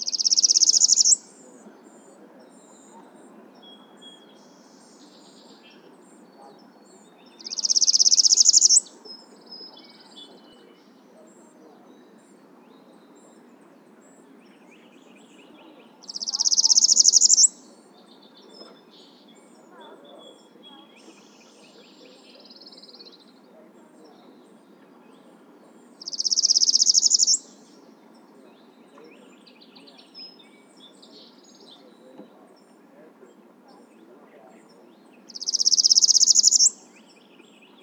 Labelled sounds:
Northern Parula (Setophaga americana)
- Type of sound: song